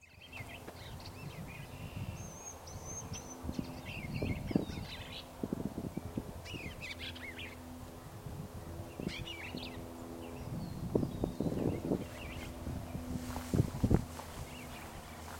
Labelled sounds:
Eastern Bluebird (Sialia sialis)
- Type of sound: song
- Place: Cavan-Monaghan (near Cavan), Peterborough County, Ontario, Canada
- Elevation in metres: 280
- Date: 2015-05-01 02:30
- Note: Pair sitting on wires along Hooton Dr. Habitat is mix of hay fields, corn fields and mature maple woodlots. One flew into the tree near me and made for a decent recording